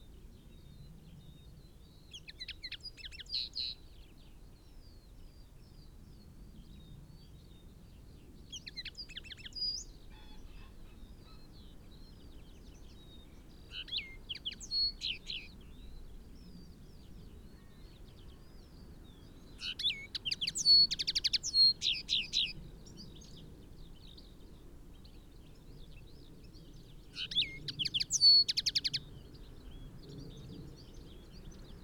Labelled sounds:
Common Linnet (Linaria cannabina)
- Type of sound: song